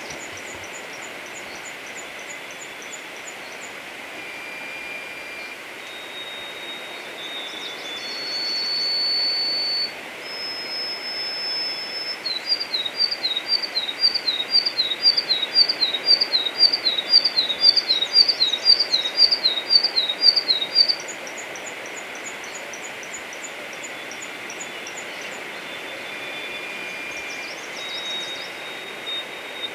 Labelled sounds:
Hume's Bush Warbler (Horornis brunnescens)